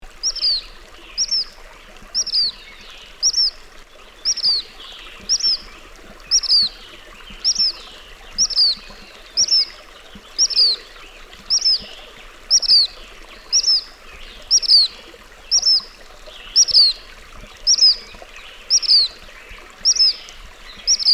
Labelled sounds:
Black Phoebe (Sayornis nigricans)
- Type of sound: dawn song
- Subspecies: semiater
- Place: Cave Creek, Cochise Co., Arizona, United States
- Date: 2009-05-23 05:50